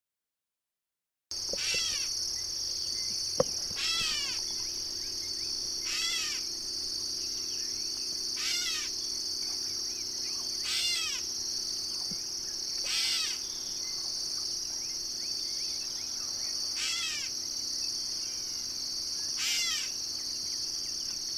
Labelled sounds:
Grey Catbird (Dumetella carolinensis)
- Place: Royal Palm Information Station on Ahinga Trail, Everglades National Park, United States
- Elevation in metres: 0
- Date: 2023-03-29 08:30
- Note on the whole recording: 29 March 2023 - Royal Palm Information Station on Ahinga Trail. No clue what bird it was, but it sounded like a cat. Going on the Gumbo Limbo Trail and there was only one bird picture on the info board, Grey Catbird and I knew that this was the one